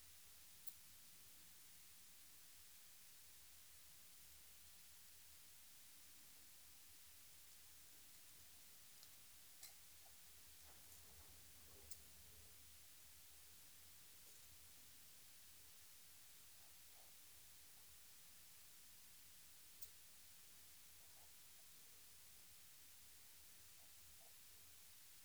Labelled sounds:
Werner's Bright Bush-cricket (Poecilimon werneri)
- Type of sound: ? calling song
- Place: Aitolia-Akarnania (Central Greece), near Agrinion, 24 v 2015, coll. K.-G. Heller, location:, Greece
- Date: 2015-05-28